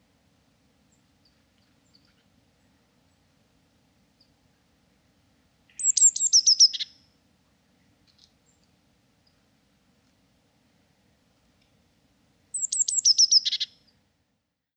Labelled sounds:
Eurasian Blue Tit (Cyanistes caeruleus)
- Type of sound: song